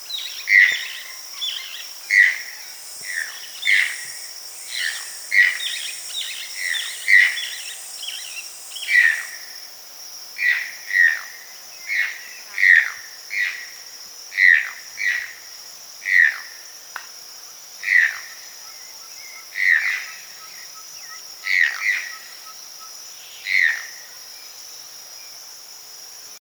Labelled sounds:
Channel-billed Toucan (Ramphastos vitellinus)
- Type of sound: call